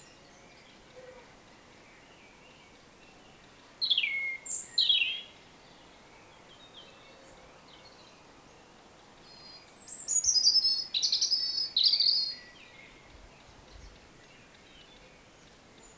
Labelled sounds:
European Robin (Erithacus rubecula)
- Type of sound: song